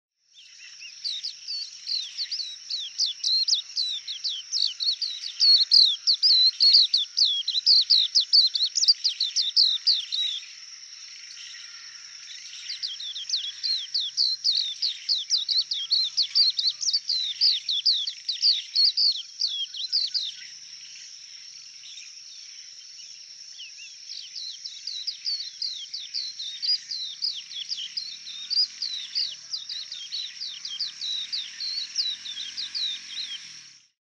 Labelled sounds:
Pale White-eye (Zosterops flavilateralis)
- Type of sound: song
- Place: Kilimanjaro Golf and Wildlife Estate, Usa River, Arusha, Tanzania
- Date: 2019-10-28 12:30